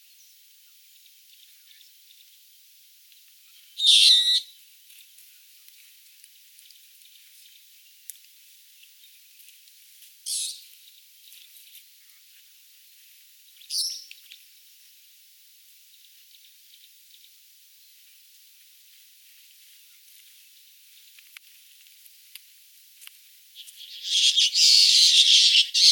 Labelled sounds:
Red-bellied Parrot (Poicephalus rufiventris)
- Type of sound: call
- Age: adult
- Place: Borena, Oromia, Ethiopia
- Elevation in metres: 1400
- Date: 2019-11-03 11:00
- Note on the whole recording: Calls from a group of three individuals perched at top of nearby trees: a pair in one tree and an individual in other tree. The pair are closest and have loader calls. All flew off at the end of the recording